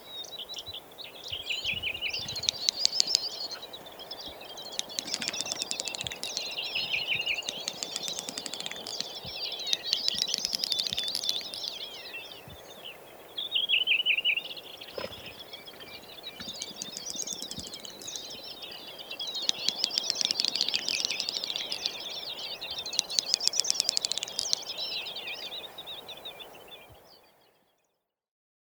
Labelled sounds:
Great Snipe (Gallinago media)
- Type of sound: lekking display male